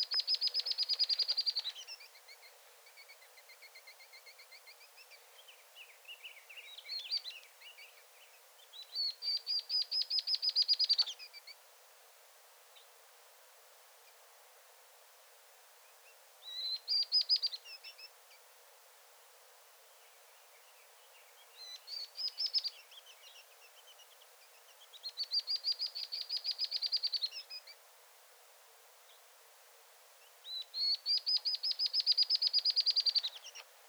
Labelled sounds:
Itatiaia Spinetail (Asthenes moreirae)
- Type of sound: song